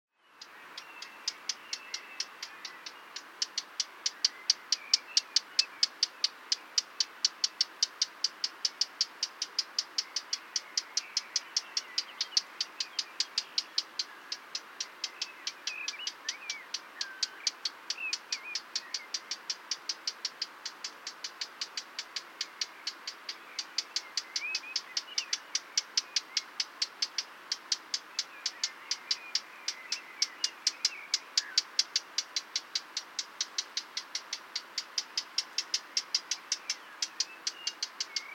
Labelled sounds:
Eurasian Blackcap (Sylvia atricapilla)
- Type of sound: call
- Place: Madeira, Madeira, Portugal
- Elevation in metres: 240
- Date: 2017-06-02 16:00